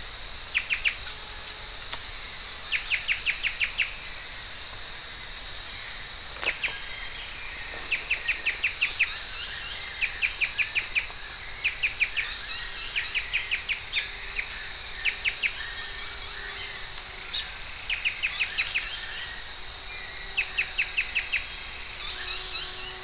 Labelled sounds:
Rufous-margined Antwren (Herpsilochmus rufimarginatus)
- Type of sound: call